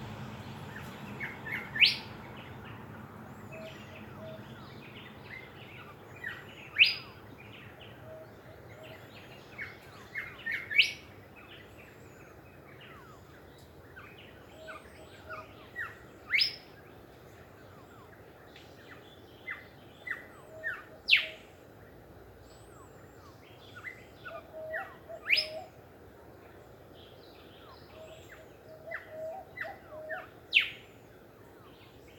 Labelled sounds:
Mangrove Golden Whistler (Pachycephala melanura)
- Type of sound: dawn song